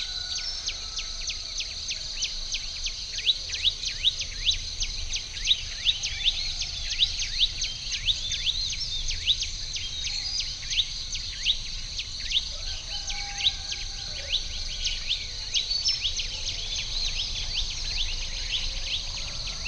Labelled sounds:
Common Tailorbird (Orthotomus sutorius)
- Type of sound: song